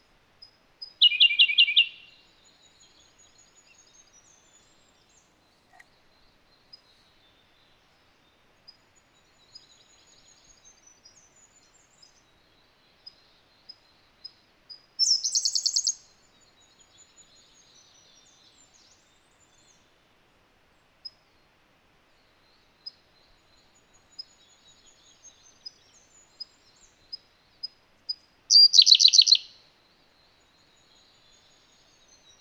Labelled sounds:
Siberian Blue Robin (Larvivora cyane)
- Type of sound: song